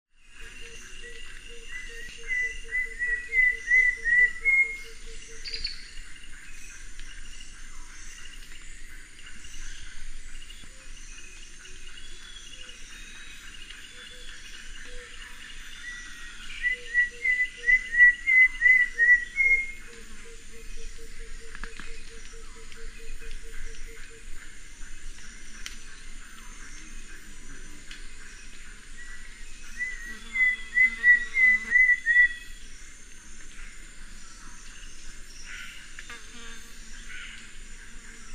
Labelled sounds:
Kemp's Longbill (Macrosphenus kempi)
- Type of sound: song
- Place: Nyamibe Forest (Bonkro), Ghana
- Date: 2022-03-21 09:00